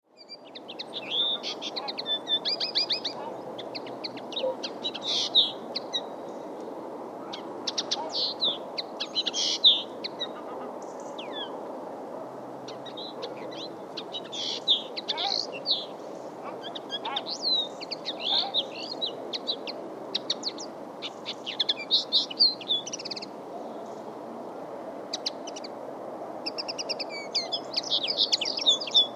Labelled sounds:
Common Linnet (Linaria cannabina)
- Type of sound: call, song
- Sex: male
- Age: adult
- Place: Enseada de Espiñeiro, Arousa, Pontevedra, Galicia, Spain
- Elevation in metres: 0
- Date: 2022-01-28 18:30